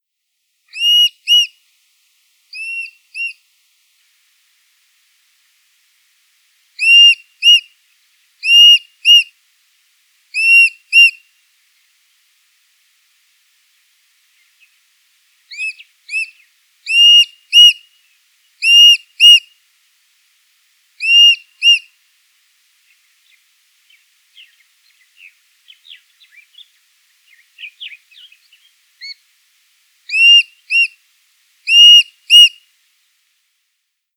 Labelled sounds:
Gabar Goshawk (Micronisus gabar)
- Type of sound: call
- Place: Bothaville, Lejweleputswa, Free State, South Africa
- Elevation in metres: 1300
- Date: 2019-06-04 10:00